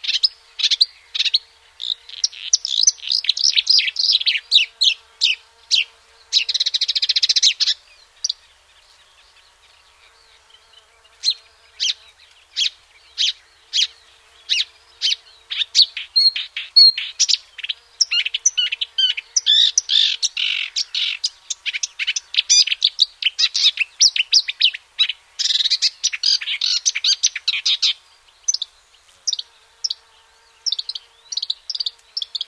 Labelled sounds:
Marsh Warbler (Acrocephalus palustris)
- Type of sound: song